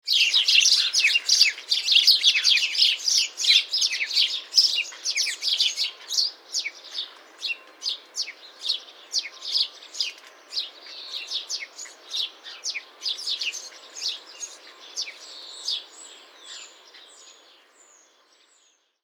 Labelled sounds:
Italian Sparrow (Passer italiae)
- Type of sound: song
- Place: Plage de Padulone, Aleria, Corsica, France
- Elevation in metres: 0
- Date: 2018-04-08 09:16